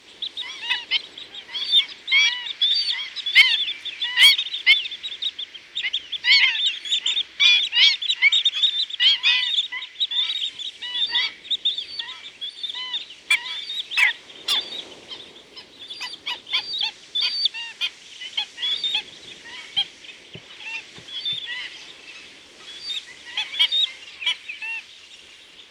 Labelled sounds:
Gull-billed Tern (Gelochelidon nilotica)
- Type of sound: begging call
- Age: juvenile
- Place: Saint-Laurent-d'Aigouze, Gard, Occitanie, France
- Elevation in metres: 0
- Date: 2017-08-05 07:00